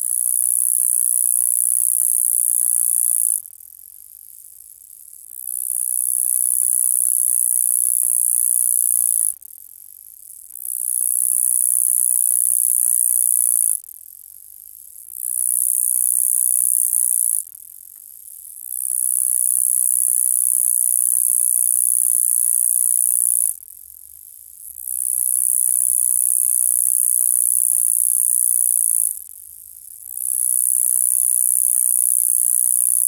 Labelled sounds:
Heath Bushcricket (Gampsocleis glabra)
- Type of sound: calling song